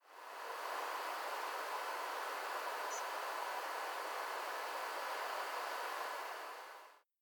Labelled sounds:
Spotted Flycatcher (Muscicapa striata)
- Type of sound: nocturnal flight call
- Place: Stockholm, Stockholm Municipality, Stockholms län, Sweden
- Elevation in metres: 40
- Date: 2020-08-17 01:30
- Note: Flycatcher Sp., EPF or Spot Fly?